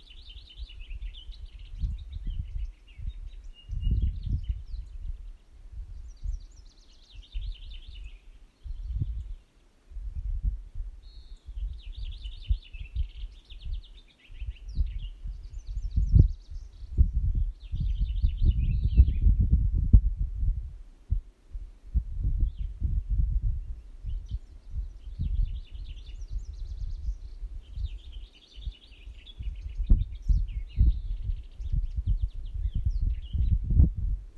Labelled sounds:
Purple Finch (Haemorhous purpureus)
- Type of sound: song